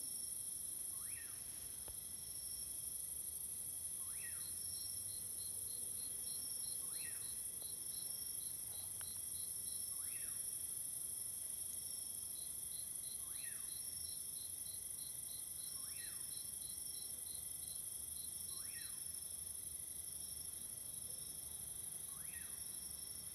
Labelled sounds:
Pauraque (Nyctidromus albicollis)
- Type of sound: song